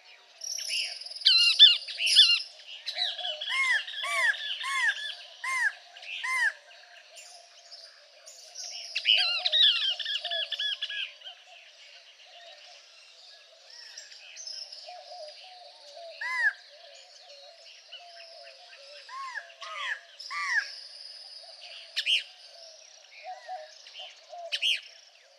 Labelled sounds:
Cassin's Kingbird (Tyrannus vociferans)
- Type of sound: call